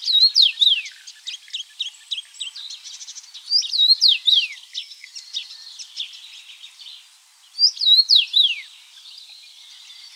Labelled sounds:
Common Rosefinch (Carpodacus erythrinus)
- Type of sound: song